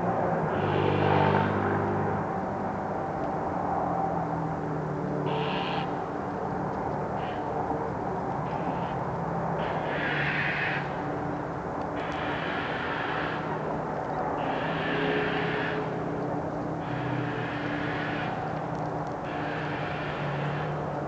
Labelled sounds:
Grey Heron (Ardea cinerea)